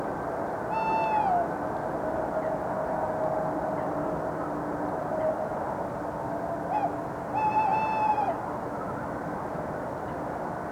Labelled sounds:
Tawny Owl (Strix aluco)
- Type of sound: flight call, nocturnal flight call, song
- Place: Saclay, Essonne, Île-de-France, France
- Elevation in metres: 150
- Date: 2018-04-06 01:00